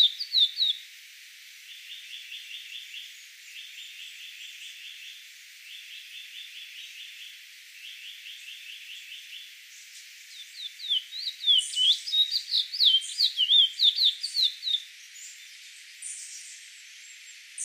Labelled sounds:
Chestnut-bellied Seed Finch (Sporophila angolensis)
- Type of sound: song